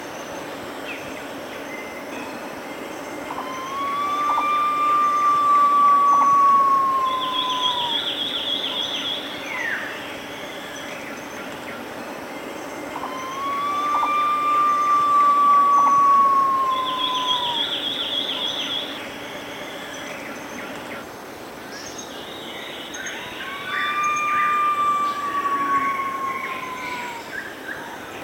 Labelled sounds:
Philippine Megapode (Megapodius cumingii)
- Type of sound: song
- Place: Puerto Princesa City (near Puerto Princesa), Palawan, MIMAROPA, Philippines
- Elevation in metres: 90
- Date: 1985-04-04 06:30
- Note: A few birds present on evergreen forest slope above the beach